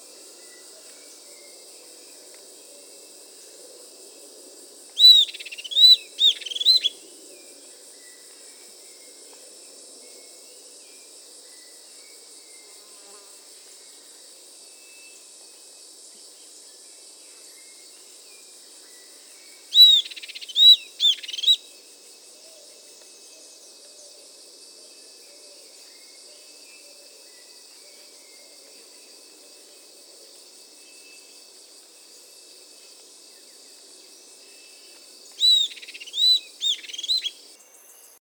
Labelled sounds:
Southern Antpipit (Corythopis delalandi)
- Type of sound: song